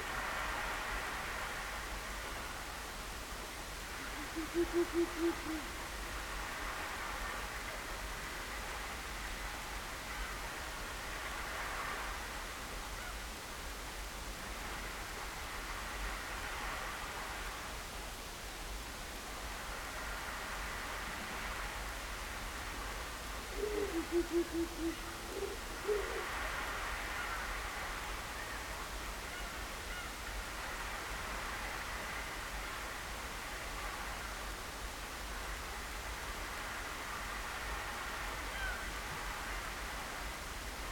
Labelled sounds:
Ural Owl (Strix uralensis)
- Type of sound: song